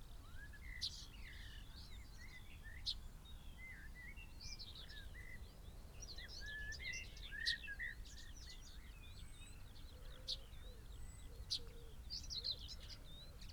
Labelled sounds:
Common Whitethroat (Curruca communis)
- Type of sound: song